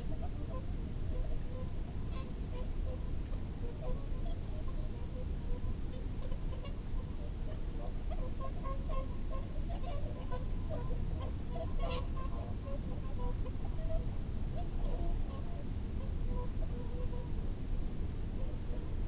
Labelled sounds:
Whooper Swan (Cygnus cygnus)